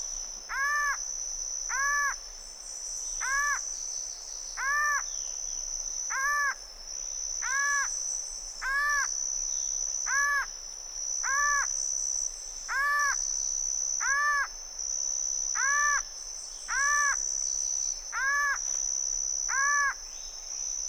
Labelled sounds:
Variable Antshrike (Thamnophilus caerulescens)
- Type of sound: call